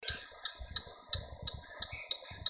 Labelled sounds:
Blyth's Reed Warbler (Acrocephalus dumetorum)
- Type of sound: call
- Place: Sangli, Maharashtra, India
- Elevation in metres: 550
- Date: 2013-11-28 08:30
- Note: This is regular winter visitor to my place. Most of the wintering warbler gives "chuk" call. Blyth's gives in faster tempo than other warbler